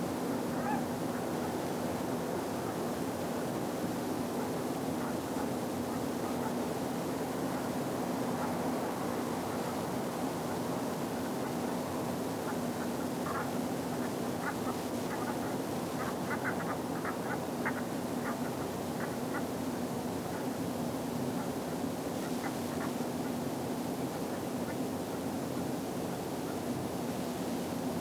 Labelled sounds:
Brant Goose (Branta bernicla)
- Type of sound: nocturnal flight call
- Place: Saint-Ouen, commune française de la Seine-Saint-Denis, France
- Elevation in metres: 40
- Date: 2023-03-28 03:00
- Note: Voir le forum - Branta bernicla après écoutes et avis